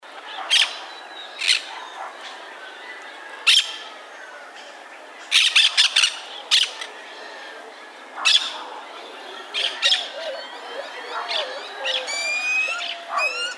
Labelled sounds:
Orange-fronted Parakeet (Eupsittula canicularis)
- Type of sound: dawn song, flight call, song
- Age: adult
- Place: La Paz, La Paz, Departamento de La Paz, Honduras
- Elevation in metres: 700
- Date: 2020-07-26 05:30
- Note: Grabaciones realizadas en el parque infantil de La Paz" con una grabadora Olympus LS-P4 y un micrófono Sennheiser ME66/K6 con un windshield Auray WSS-2012